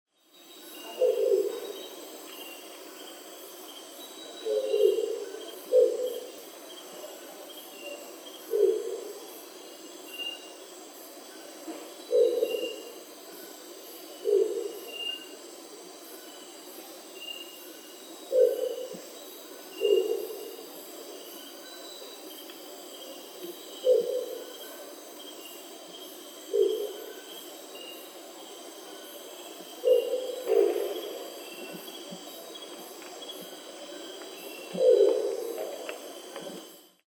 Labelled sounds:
Crested Owl (Lophostrix cristata)
- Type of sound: call
- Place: ARCC, Madre de Dios, Peru
- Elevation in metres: 240
- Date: 2013-03-03 19:25